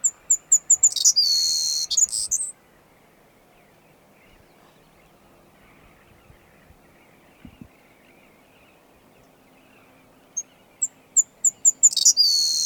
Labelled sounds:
Savannah Sparrow (Passerculus sandwichensis)
- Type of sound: song